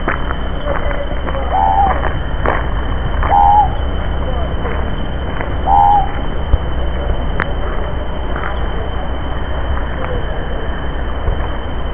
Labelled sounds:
Andaman Hawk-Owl (Ninox affinis)
- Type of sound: song
- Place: Wild Grass Resort, Chidiya Tapu, South Andaman, Andaman and Nicobar Islands, India
- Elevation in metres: 20
- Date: 2022-03-25 18:03